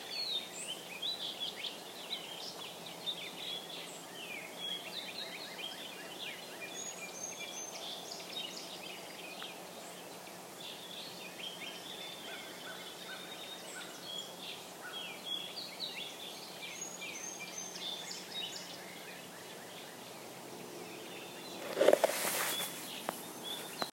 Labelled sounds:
Red Fox Sparrow (Passerella iliaca)
- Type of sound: song